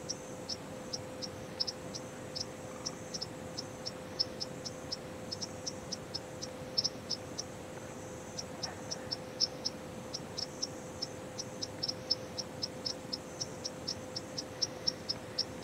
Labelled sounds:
Dendropsophus rossalleni